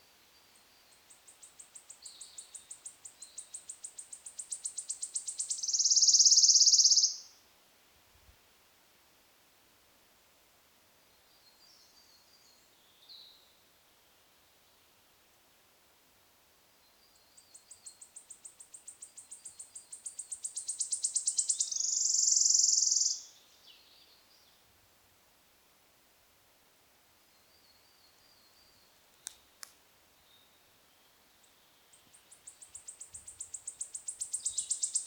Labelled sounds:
Wood Warbler (Phylloscopus sibilatrix)
- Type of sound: song